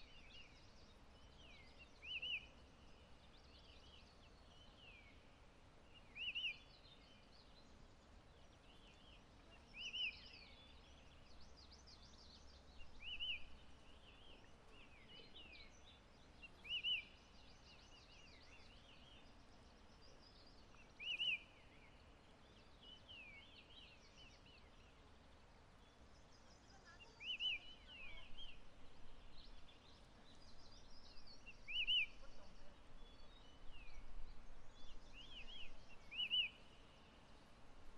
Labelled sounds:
Elliot's Laughingthrush (Trochalopteron elliotii)
- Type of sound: call